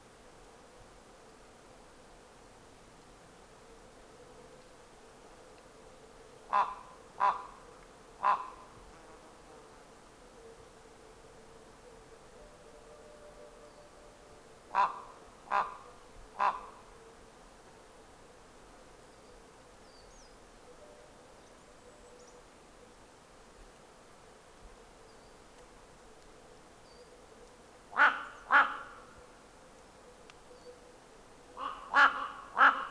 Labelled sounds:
Northern Raven (Corvus corax)
- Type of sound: call